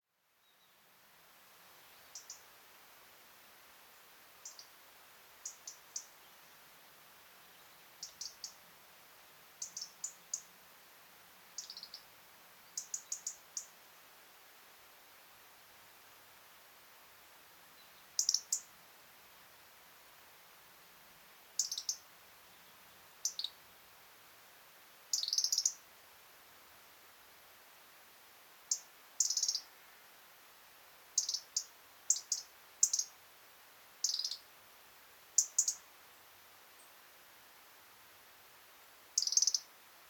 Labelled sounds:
European Robin (Erithacus rubecula)
- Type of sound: call
- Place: Córdoba, Córdoba, Andalucía, Spain
- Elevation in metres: 130
- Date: 2023-11-20